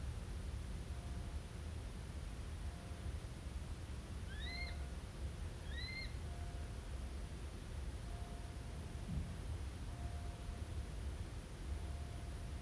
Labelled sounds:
Little Grebe (Tachybaptus ruficollis)
- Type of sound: flight call
- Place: Arnhem, Arnhem, Gelderland, Netherlands
- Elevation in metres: 10
- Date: 2015-07-07 00:00